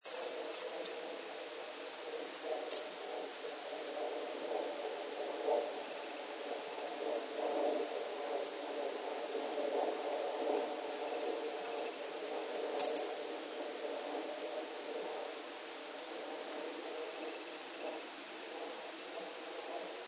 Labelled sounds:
Cipo Canastero (Asthenes luizae)
- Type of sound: song
- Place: Cipo hilltop, Brazil